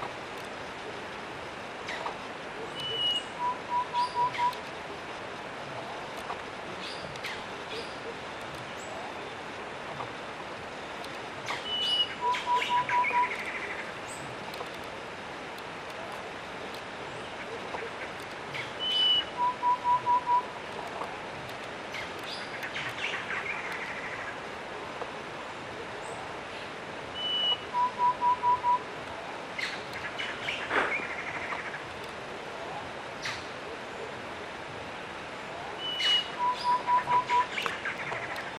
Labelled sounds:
Rufous-and-white Wren (Thryophilus rufalbus)
- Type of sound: song